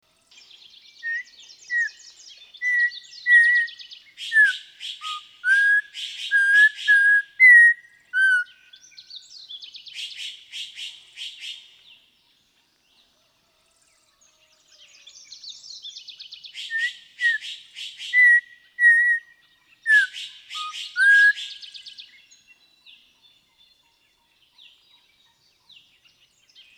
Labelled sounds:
Audubon's Oriole (Icterus graduacauda)
- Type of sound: song
- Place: Cerro Lucero, San Luis Potosí, Mexico
- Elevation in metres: 2100
- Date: 2016-06-07 06:30
- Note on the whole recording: songs from the same bird as in XC330603